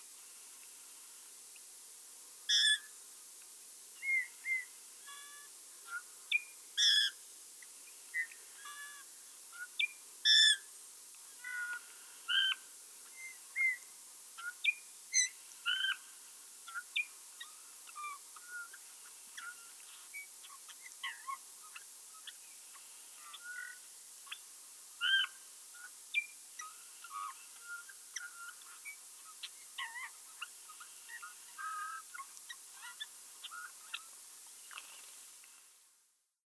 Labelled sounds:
Eurasian Bullfinch (Pyrrhula pyrrhula)
- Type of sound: song